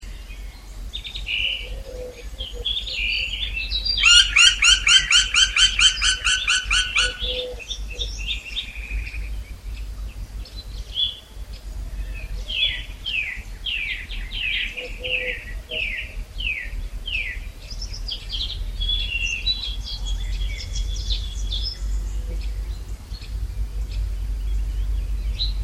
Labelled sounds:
Black Woodpecker (Dryocopus martius)
- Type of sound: song
- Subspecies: martius
- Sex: male
- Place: Borovata gora, Strelcha, Pazardzhik Province, Bulgaria
- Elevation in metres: 480
- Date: 2015-05-23 18:20